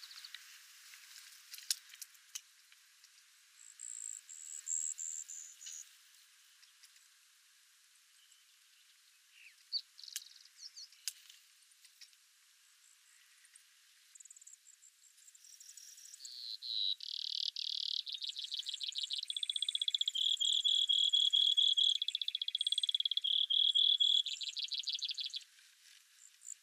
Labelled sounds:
Brewer's Sparrow (Spizella breweri)
- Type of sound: song